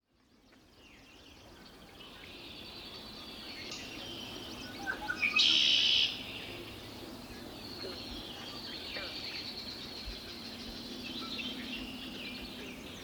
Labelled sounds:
Red-winged Blackbird (Agelaius phoeniceus)
- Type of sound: call
- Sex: male
- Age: adult
- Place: Brownfield Bog WMA, Oxford Co., Maine, United States
- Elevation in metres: 120
- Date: 2017-06-11 6:13